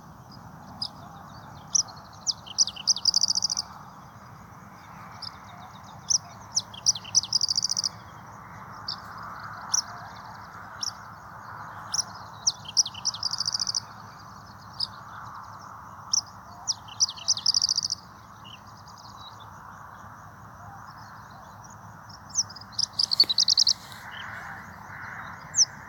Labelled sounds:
Horsfield's Bush Lark (Mirafra javanica)
- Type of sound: song